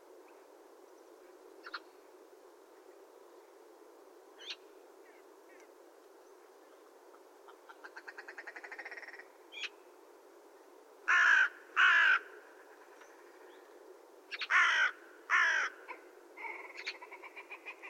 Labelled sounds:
Willow Ptarmigan (Lagopus lagopus)
- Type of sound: call